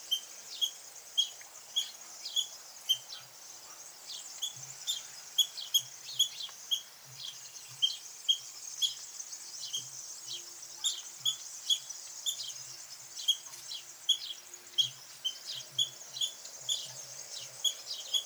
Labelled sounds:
Water Rail (Rallus aquaticus)
- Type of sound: call